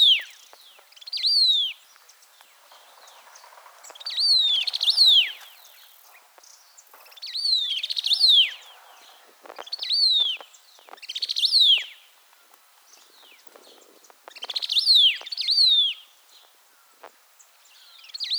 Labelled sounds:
Streaked Laughingthrush (Trochalopteron lineatum)